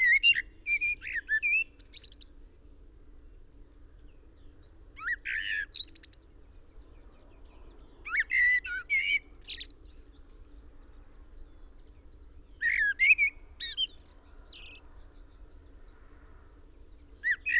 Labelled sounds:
Common Blackbird (Turdus merula)
- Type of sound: song